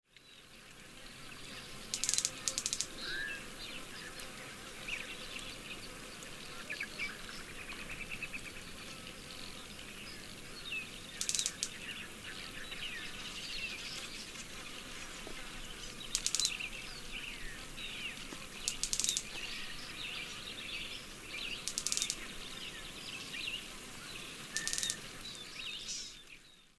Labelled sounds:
White-browed Gnatcatcher (Polioptila bilineata)
- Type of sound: wing or bill snaps
- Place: Guayas: "Ecuasal", near Salinas, Santa Elena Peninsula, Ecuador
- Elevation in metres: 10